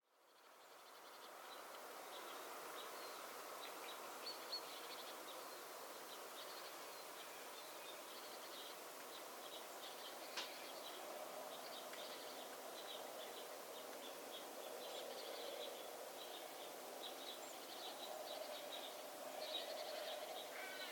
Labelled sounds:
Parrot Crossbill (Loxia pytyopsittacus)
- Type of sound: call, flight call
- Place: Hällögern; Västerbotten, Sweden
- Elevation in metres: 0
- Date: 2021-09-25 08:30